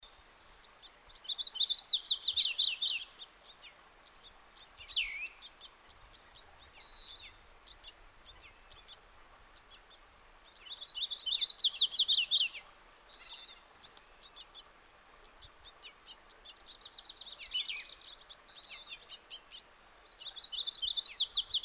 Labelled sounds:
Painted Whitestart (Myioborus pictus)
- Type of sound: song
- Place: Turkey Creek, Chiricahua Mtns, Cochise Co., Arizona, United States
- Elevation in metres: 1900
- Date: 2017-05-28 07:24